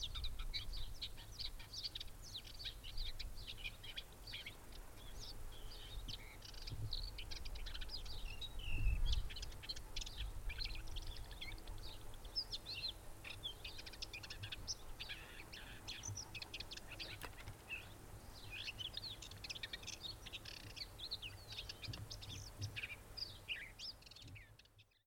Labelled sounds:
Menetries's Warbler (Curruca mystacea)